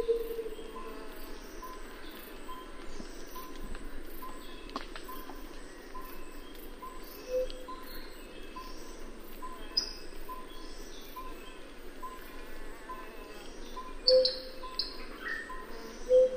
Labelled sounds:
Blue-headed Wood Dove (Turtur brehmeri)
- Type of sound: song